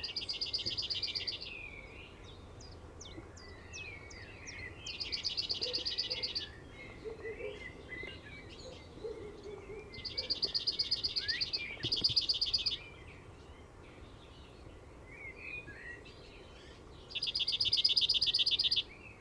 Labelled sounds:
Cirl Bunting (Emberiza cirlus)
- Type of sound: song